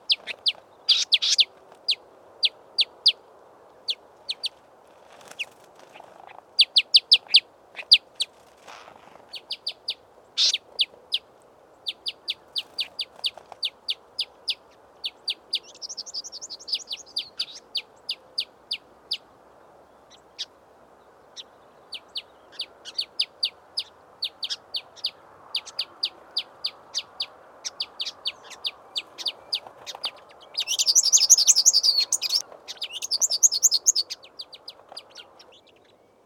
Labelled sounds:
Greater Double-collared Sunbird (Cinnyris afer)
- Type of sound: song